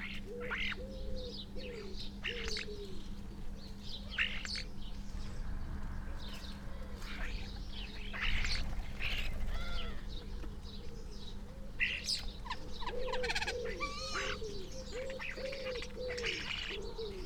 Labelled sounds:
Common Starling (Sturnus vulgaris)